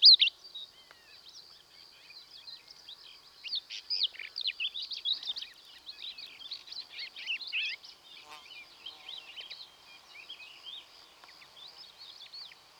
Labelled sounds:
Thekla's Lark (Galerida theklae)